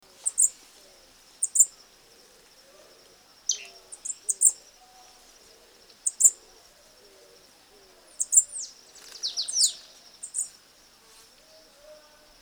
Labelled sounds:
Heuglin's White-eye (Zosterops poliogastrus)
- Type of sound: call
- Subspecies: poliogastrus
- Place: Debre Libanos Monastery, Ethiopia
- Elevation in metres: 3000
- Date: 2014-12-19 16:00
- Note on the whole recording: calls from a small flock of this species moving through high in dense juniper forest on a rocky slope